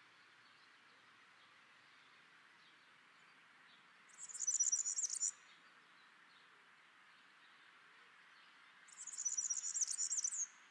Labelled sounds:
European Serin (Serinus serinus)
- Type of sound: song